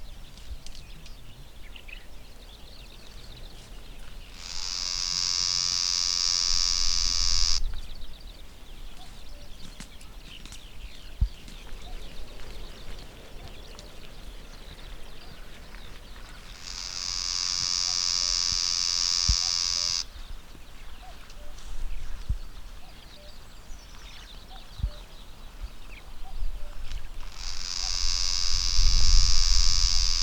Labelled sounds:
Chinese Bush Warbler (Locustella tacsanowskia)
- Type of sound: song